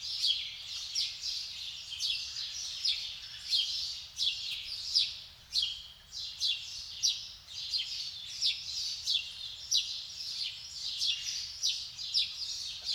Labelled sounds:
House Sparrow (Passer domesticus)
- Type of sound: call